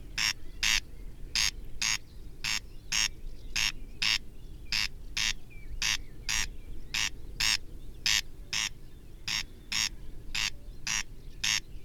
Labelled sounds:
Corn Crake (Crex crex)
- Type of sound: song